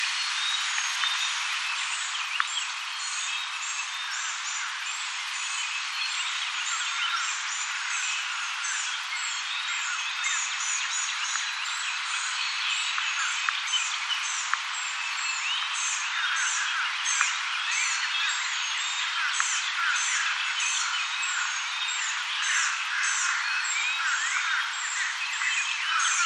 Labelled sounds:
Blue-grey Gnatcatcher (Polioptila caerulea)
- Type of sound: song
- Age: adult
- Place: Norman, Cleveland County, Oklahoma, United States
- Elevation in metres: 340
- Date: 2020-05-02 06:30
- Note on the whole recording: High pass filtered (1000 Hz, 48 dB), and amplified to new peak amplitude of 0.0 in Audacity. Recording equipment: Marantz Solid State Recorder PMD561, Sennheiser Shotgun Microphone MKE 600